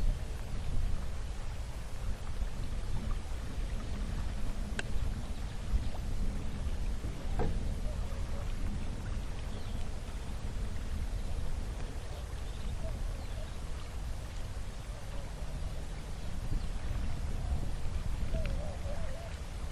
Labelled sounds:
Tundra Swan (Cygnus columbianus)
- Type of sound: call
- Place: Kipp's Lake, Blackfeet Res, Glacier County, Montana, United States
- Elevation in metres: 1300
- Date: 2015-10-24 08:55